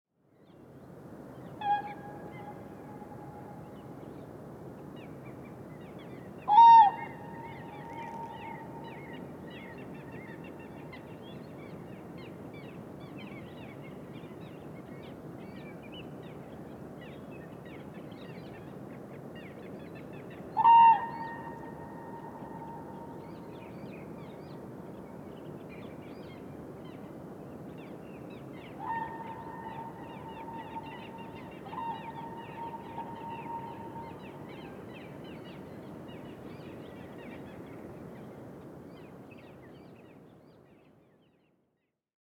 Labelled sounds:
Common Crane (Grus grus)
- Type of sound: call
- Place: Storsjödeltat, Ljungdalen Jämtland, Sweden
- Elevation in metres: 550
- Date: 2022-06-02 02:30